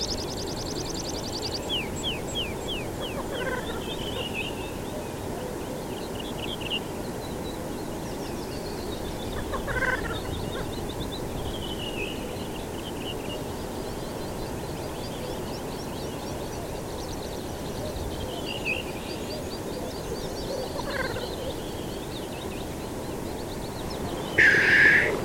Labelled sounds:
Black Grouse (Lyrurus tetrix)
- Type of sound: song